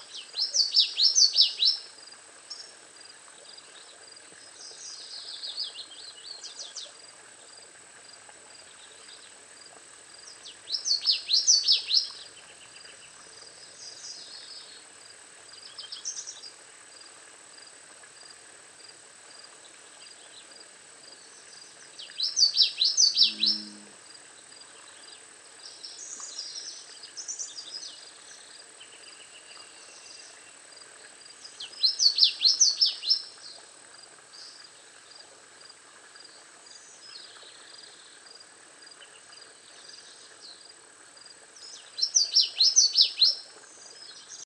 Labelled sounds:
Common Yellowthroat (Geothlypis trichas)
- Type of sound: song